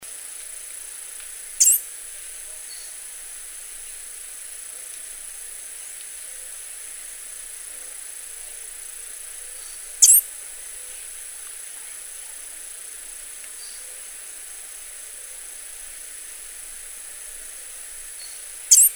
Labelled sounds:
Swallow Tanager (Tersina viridis)
- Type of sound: chamado
- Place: Área 6 - Consultoria Terracal, Guadalupe-PI, Piauí, Brazil
- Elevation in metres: 155
- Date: 2015-03-18 08:20
- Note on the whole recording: remarks:Fêmea; perch-height:8m; habitat:Cerrado/Caatinga; recorder:Sony PCM-M10; microphone:Sennheiser ME-066; volume setting:5.; weather:Ensolarado